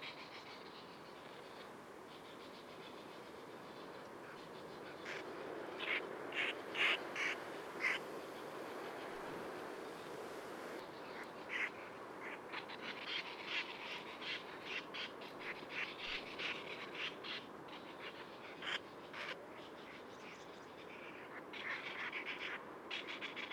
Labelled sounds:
Dimorphic Egret (Egretta dimorpha)
- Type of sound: call